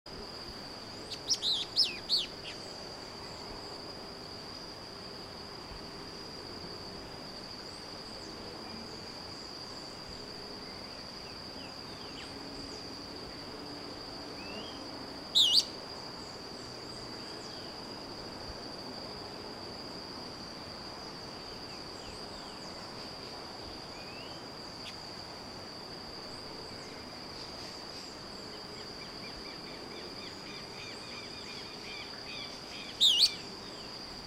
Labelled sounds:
Greenish Elaenia (Myiopagis viridicata)
- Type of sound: song
- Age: adult
- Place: Foz do Iguaçu, Foz do Iguaçu, Paraná, Brazil
- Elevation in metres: 180
- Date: 2020-09-30 07:01